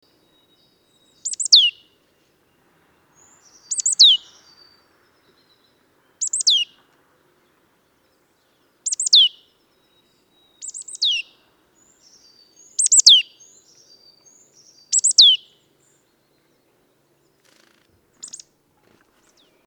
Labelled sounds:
Marsh Tit (Poecile palustris)
- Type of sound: call
- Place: Källedalen, Fröstorp, Tibro, Västergötland, Sweden
- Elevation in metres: 140
- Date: 2012-04-14 18:33